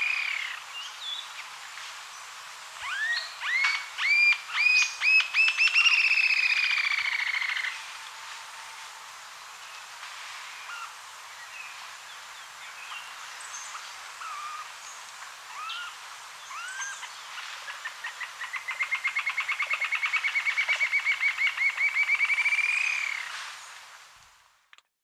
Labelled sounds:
Bluish-fronted Jacamar (Galbula cyanescens)
- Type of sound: song